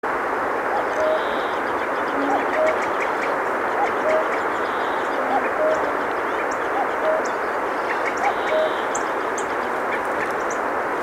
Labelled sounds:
Common Cuckoo (Cuculus canorus)
- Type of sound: song
- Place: Momskiy Natsional'nyy Ulus, Sakha Republic, Russian Federation
- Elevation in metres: 1200
- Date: 2021-06-26 07:00